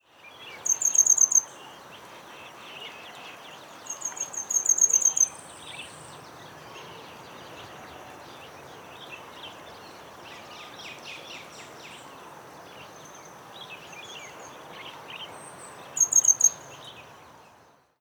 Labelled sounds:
Red Fody (Foudia madagascariensis)
- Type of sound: song
- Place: Etang du Gol, Saint-Louis, Reunion Island, France
- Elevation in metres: 10
- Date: 2017-09-23 16:45